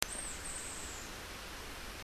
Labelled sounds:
Ashy-headed Tyrannulet (Phyllomyias cinereiceps)
- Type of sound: song
- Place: La Aurora, Galan, Yariguies, Santander, Colombia
- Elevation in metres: 2700